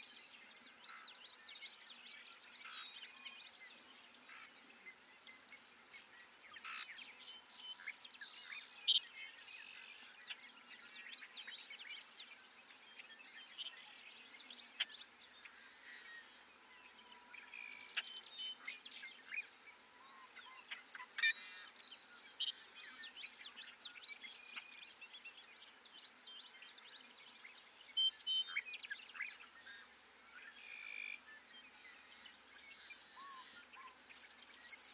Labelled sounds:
Savannah Sparrow (Passerculus sandwichensis)
- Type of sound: song